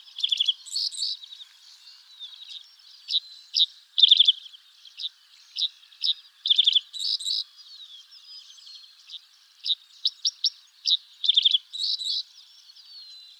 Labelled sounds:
Dickcissel (Spiza americana)